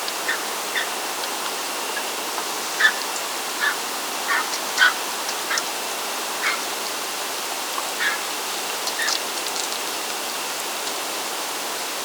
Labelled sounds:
Griffon Vulture (Gyps fulvus)
- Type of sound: call
- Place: Parque Nacional de Monfragüe (near Torrejón el Rubio), Cáceres, Extremadura, Spain
- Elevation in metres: 260
- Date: 2018-07-01 07:00